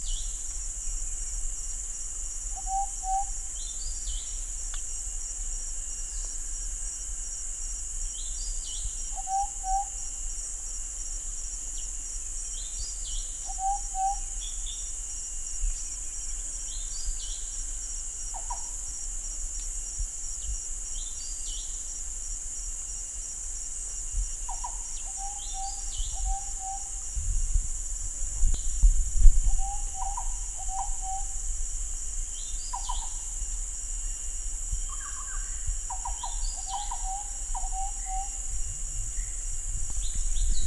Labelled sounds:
Fluffy-backed Tit-Babbler (Macronus ptilosus)
- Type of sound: Song
- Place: Planted Forests Zone, Wildlife Buffer, Sarawak, Malaysia
- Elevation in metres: 200
- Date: 2011-04-03 08:05